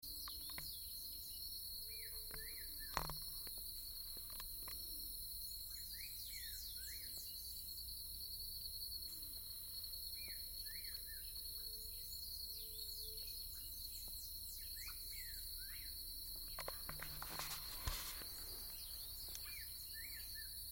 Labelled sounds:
Black-throated Grosbeak (Saltator fuliginosus)
- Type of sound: song
- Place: Poços de Caldas, Minas Gerais, Brazil
- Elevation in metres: 1100
- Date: 2014-01-22 06:30